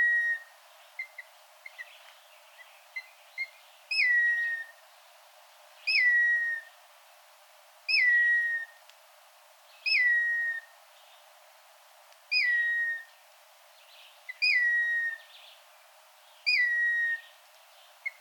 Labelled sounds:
Rufous-tailed Attila (Attila phoenicurus)
- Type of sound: call